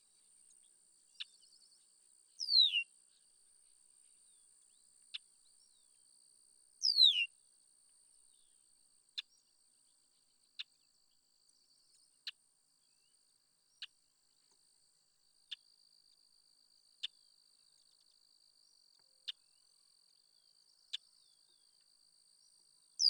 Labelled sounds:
Red-winged Blackbird (Agelaius phoeniceus)
- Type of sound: call